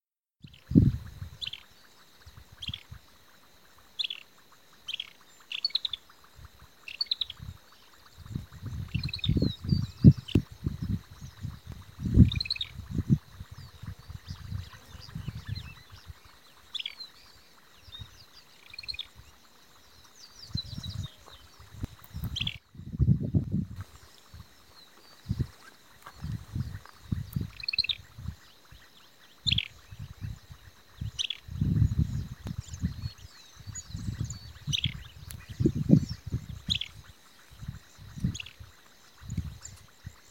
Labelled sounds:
Tawny-crowned Pygmy Tyrant (Euscarthmus meloryphus)
- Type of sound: song
- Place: Las Varillas, San Justo, Córdoba, Argentina
- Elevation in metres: 140
- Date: 2019-12-21 06:00
- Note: Recorded in the vicinity of the city of Las Varillas, province of Córdoba. I thought it could be Stigmatura budytoides